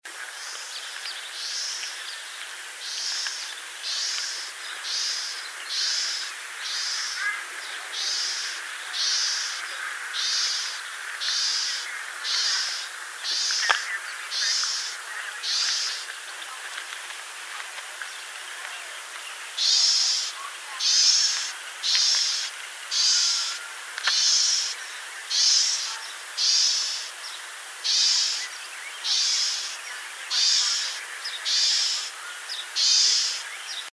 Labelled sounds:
Black-tailed Gnatcatcher (Polioptila melanura)
- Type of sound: call
- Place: Arizona Sonoran Desert Museum, Pima Co., Arizona, United States
- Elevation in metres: 800
- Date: 1990-07-02
- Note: Natural calls from a bird (sex not noted) in Sonoran desert thorn scrub on museum grounds